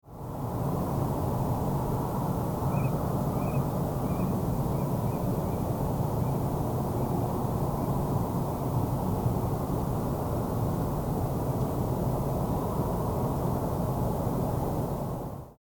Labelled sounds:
Eurasian Teal (Anas crecca)
- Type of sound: nocturnal flight call
- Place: Pihlajamäki, Helsinki, Uusimaa, Finland
- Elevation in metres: 40
- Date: 2020-04-28 01:18